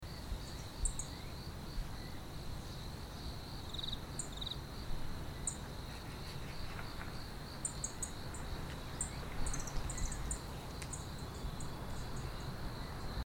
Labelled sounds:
Yellow-throated Bunting (Emberiza elegans)
- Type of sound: call
- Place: Baiwangshan, Haidian, Beijing, China
- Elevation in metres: 150
- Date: 2022-09-25 07:30